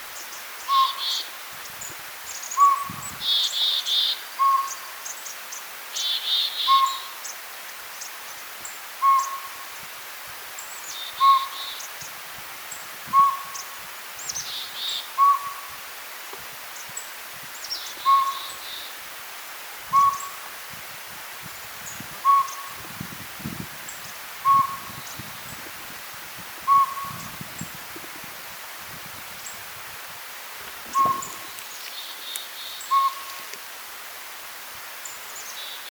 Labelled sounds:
Northern Pygmy Owl (Glaucidium californicum)
- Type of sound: call